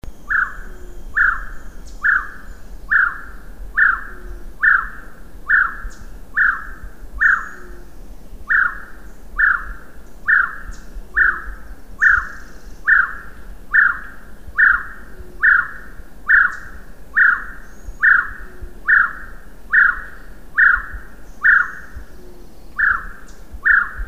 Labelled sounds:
Tawny-breasted Tinamou (Nothocercus julius)
- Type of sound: song
- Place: Huila, Municicpio Teruel, Vereda Corrales, Las Nubes, Colombia
- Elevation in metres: 2400
- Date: 2010-02-14 06:00